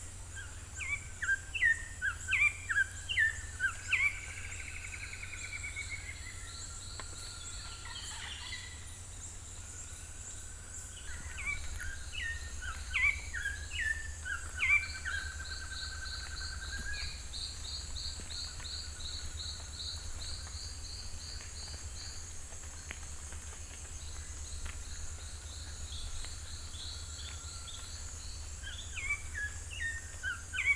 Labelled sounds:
Red-throated Ant Tanager (Habia fuscicauda)
- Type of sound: song